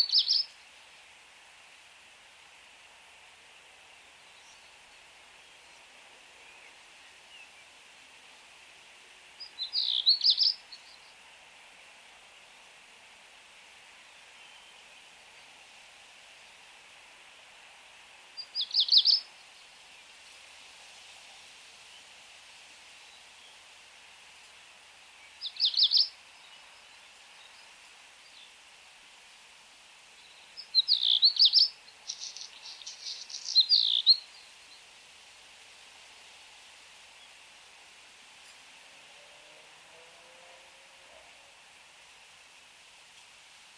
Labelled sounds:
Black Redstart (Phoenicurus ochruros)
- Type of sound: song